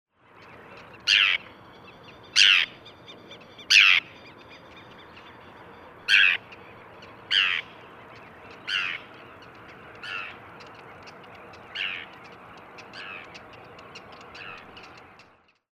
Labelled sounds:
Forster's Tern (Sterna forsteri)
- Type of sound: flight call
- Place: Bolsa Chica Ecological Preserve, Huntington Beach, Orange County, California, United States
- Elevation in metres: 0
- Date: 2015-04-09 08:27
- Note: with fish it just caught in canal